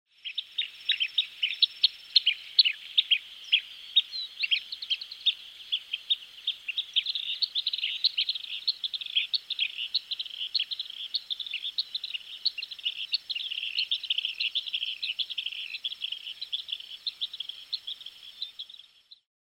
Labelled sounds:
Collared Plover (Charadrius collaris)
- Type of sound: song, song in flight display
- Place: Isla Irupe (rio San Javier), San Javier, Santa Fe, Argentina